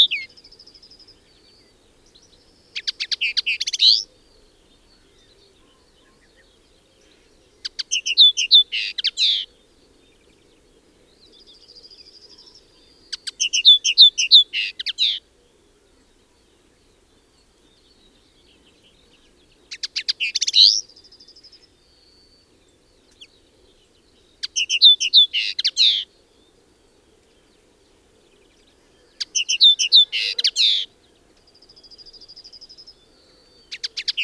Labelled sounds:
Common Linnet (Linaria cannabina)
- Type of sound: song